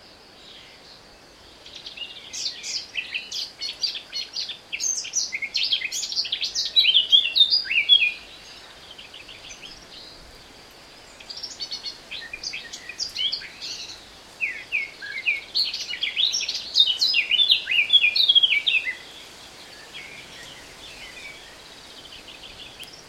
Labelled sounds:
Eurasian Blackcap (Sylvia atricapilla)
- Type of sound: song